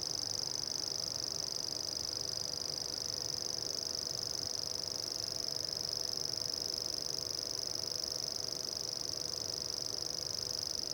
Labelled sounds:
Common Grasshopper Warbler (Locustella naevia)
- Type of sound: song